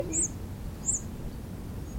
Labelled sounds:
Hawfinch (Coccothraustes coccothraustes)
- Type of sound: flight call
- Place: Tessenderlo, Limburg, Vlaanderen, Belgium
- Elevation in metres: 30
- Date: 2017-10-13